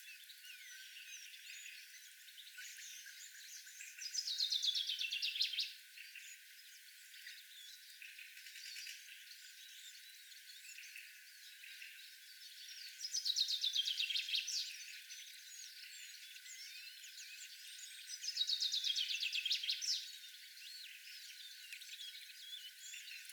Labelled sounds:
Common Chaffinch (Fringilla coelebs)